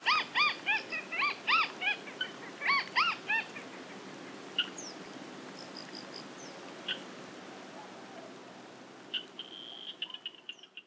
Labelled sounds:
White-browed Crake (Poliolimnas cinereus)
- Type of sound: song
- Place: That Luang lake & fields, Vientiane Prefecture, Laos
- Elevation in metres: 160
- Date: 2020-09-26 08:30